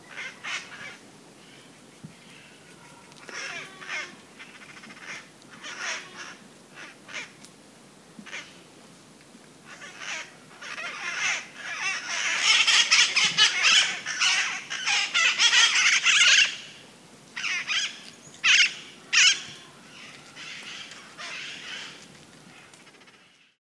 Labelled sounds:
Red-masked Parakeet (Psittacara erythrogenys)